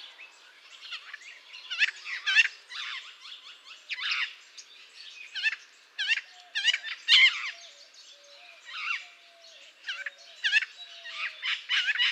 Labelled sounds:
White-fronted Amazon (Amazona albifrons)
- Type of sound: call